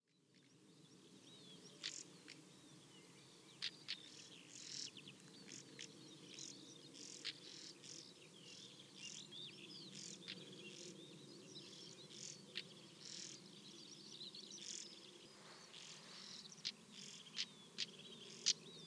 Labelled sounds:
European Stonechat (Saxicola rubicola)
- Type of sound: call
- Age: adult, juvenile
- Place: Uddel, Apeldoorn, Gelderland, Netherlands
- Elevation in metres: 50
- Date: 2021-05-17 21:03
- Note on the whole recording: Adult and juvenile birds roaming around this area, frequently calling